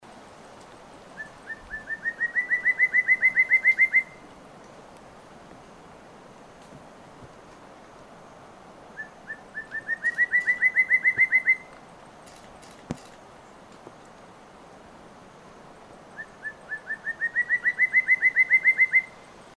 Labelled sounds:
Shining Flycatcher (Myiagra alecto)
- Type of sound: song
- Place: Brown River area, near Port Moresby, Papua New Guinea
- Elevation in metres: 20
- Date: 2009-07-02 07:00